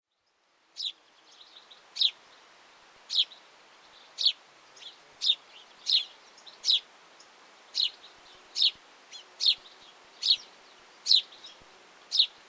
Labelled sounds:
Eurasian Tree Sparrow (Passer montanus)
- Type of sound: call
- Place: Exmoor National Park, Somerset, United Kingdom
- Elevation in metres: 260
- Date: 2016-07-27 07:00
- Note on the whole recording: habitat: mountain river valley